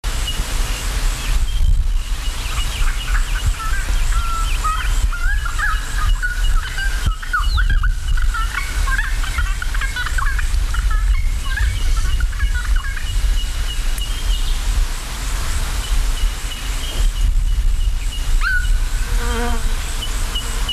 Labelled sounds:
Noisy Friarbird (Philemon corniculatus)
- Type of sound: song
- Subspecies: citreogularis
- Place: Wollemi National Park (near Nullo Mountain), New South Wales, Australia
- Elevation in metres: 650
- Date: 1988-10-22 08:30